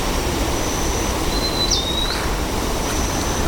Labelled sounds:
Forest Elaenia (Myiopagis gaimardii)
- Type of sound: song
- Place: Serra do Navio, Serra do Navio, Amapá, Brazil
- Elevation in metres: 240
- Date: 2014-12-30 13:20
- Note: In a small clearing with rocky outcrops